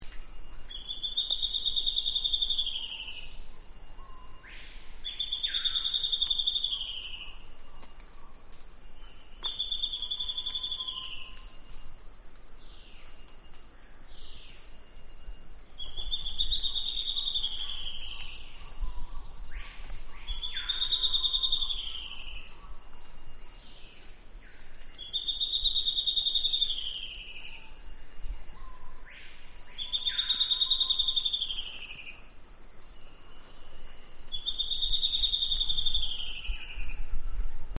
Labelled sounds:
Rufous-faced Antbird (Myrmelastes rufifacies)
- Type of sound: song
- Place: Cristalino Jungle Lodge, MT, Brazil
- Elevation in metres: 260
- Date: 2011-09-12 06:04